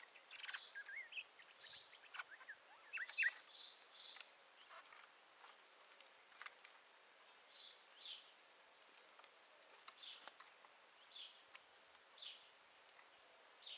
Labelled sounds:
Curve-billed Thrasher (Toxostoma curvirostre)
- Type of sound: song